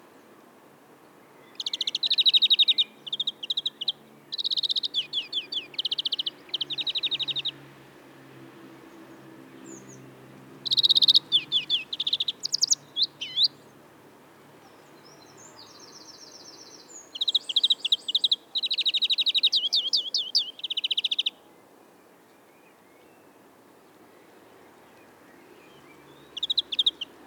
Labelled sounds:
European Greenfinch (Chloris chloris)
- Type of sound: song